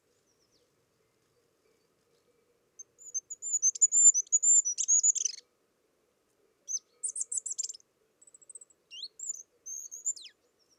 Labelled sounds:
Goldcrest (Regulus regulus)